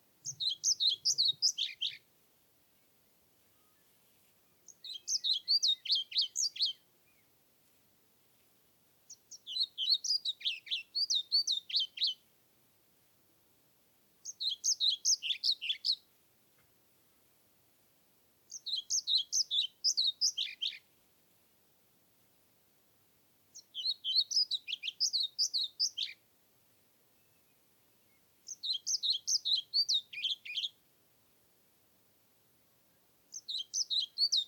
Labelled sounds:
European Pied Flycatcher (Ficedula hypoleuca)
- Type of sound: song